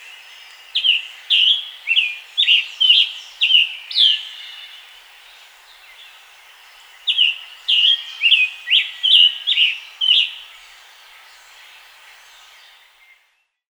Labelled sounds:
Scarlet Tanager (Piranga olivacea)
- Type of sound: song